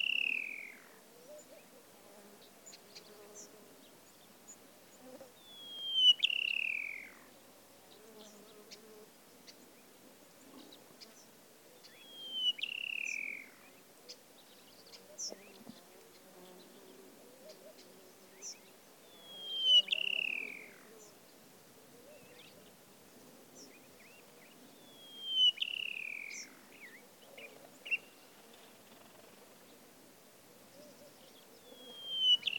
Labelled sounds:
African Rock Pipit (Anthus crenatus)
- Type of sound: song